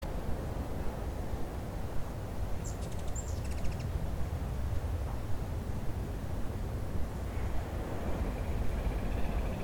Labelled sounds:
Ruby-throated Hummingbird (Archilochus colubris)
- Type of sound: flight call
- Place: Provincia de Guanacaste, Costa Rica
- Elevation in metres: 50
- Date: 2017-01-22 07:30